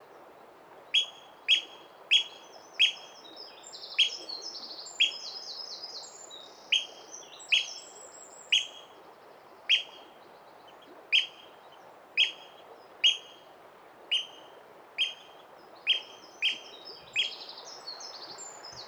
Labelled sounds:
Eurasian Oystercatcher (Haematopus ostralegus)
- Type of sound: alarm call
- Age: adult
- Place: Greystead, Northumberland, England, United Kingdom
- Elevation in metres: 120
- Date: 1990-07-15 04:30
- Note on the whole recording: alarm call adult near young